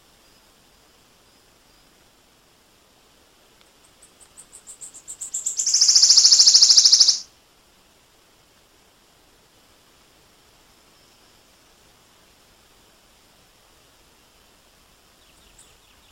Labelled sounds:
Wood Warbler (Phylloscopus sibilatrix)